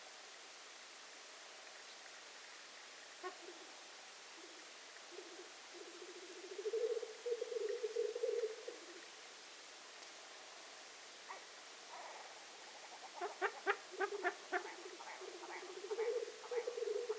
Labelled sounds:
Black Grouse (Lyrurus tetrix)